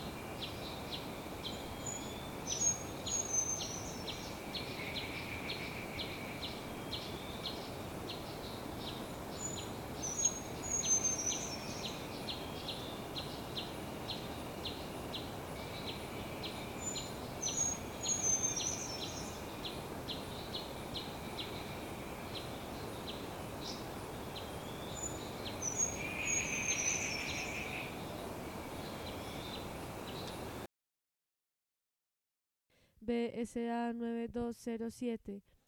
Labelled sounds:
Common Bush Tanager (Chlorospingus flavopectus)